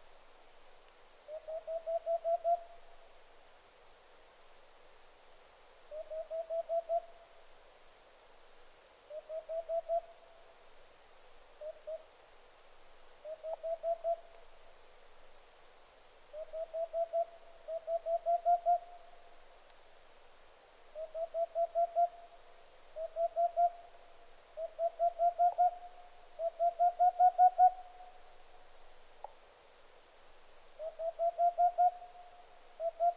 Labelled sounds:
Boreal Owl (Aegolius funereus)
- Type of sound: song